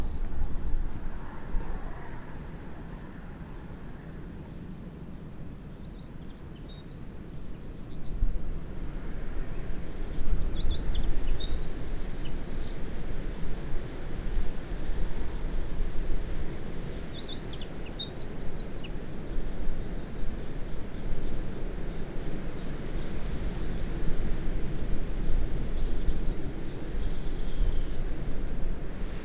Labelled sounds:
Eurasian Wren (Troglodytes troglodytes)
- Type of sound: song
- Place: Ryedale District (near West Lutton), North Yorkshire, England, United Kingdom
- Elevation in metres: 100
- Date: 2017-03-14 06:27